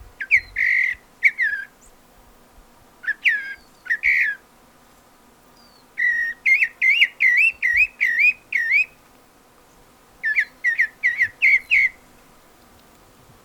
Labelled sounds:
Tropical Mockingbird (Mimus gilvus)
- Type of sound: song